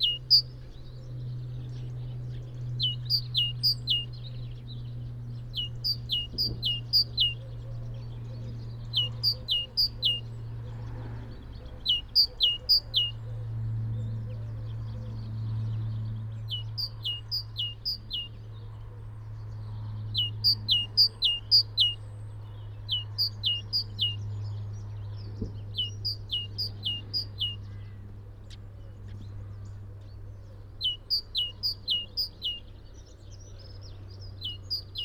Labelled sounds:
Great Tit (Parus major)
- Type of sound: call